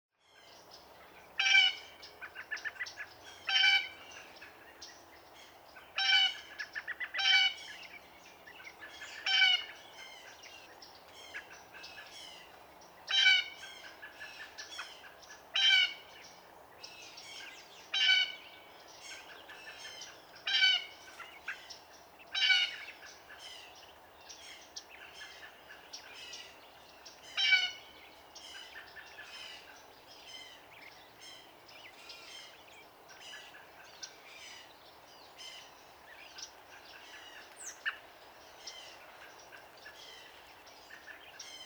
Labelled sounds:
Blue Jay (Cyanocitta cristata)
- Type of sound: call
- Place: Pine Island Conservation Area, Merritt Island, Florida, United States
- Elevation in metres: 0
- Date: 2014-01-20 10:08
- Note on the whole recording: it stopped to call on pine tree and then flew further and called again from another tree